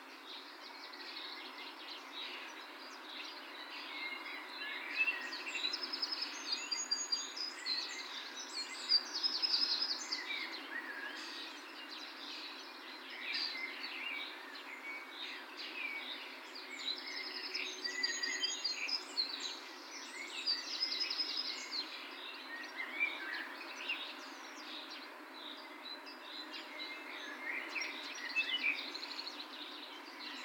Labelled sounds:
European Goldfinch (Carduelis carduelis)